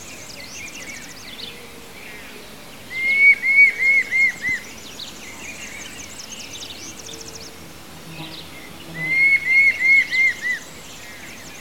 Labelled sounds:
Red-billed Scythebill (Campylorhamphus trochilirostris)
- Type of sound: song